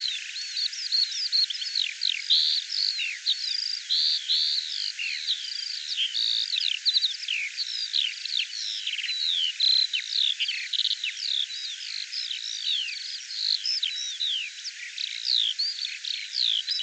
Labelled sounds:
Calandra Lark (Melanocorypha calandra)
- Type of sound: song
- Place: Kvemo Kartli, Georgia
- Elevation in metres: 800
- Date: 2016-04-28 17:53
- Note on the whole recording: Habitat: meadowland Modification: filtering of background noise